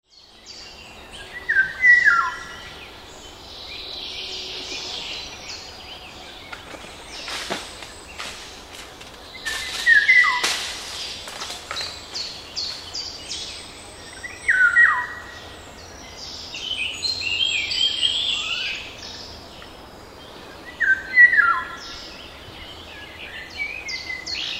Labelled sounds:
Eurasian Golden Oriole (Oriolus oriolus)
- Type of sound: song
- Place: Domanín, Jindřichův Hradec District, South Bohemian Region, Czech Republic
- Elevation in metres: 440
- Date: 2016-06-22 06:30
- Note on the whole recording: Territorial song from a male bird singing in mixed riparian oak woodland. Large branch falling from 9 sec